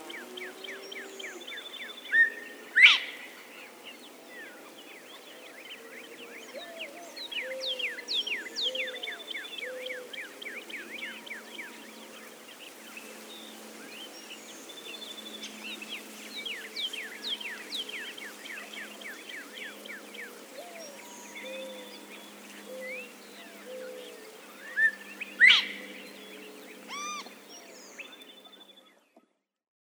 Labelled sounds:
Northern Bobwhite (Colinus virginianus)
- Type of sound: song